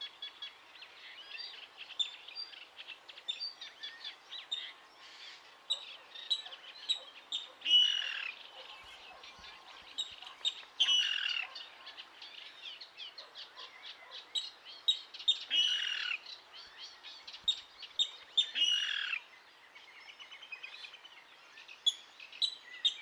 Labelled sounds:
Water Rail (Rallus aquaticus)
- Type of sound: song
- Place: Comines-Warneton, Hainaut, Wallonie, Belgium
- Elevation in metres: 10
- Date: 2018-06-28 06:30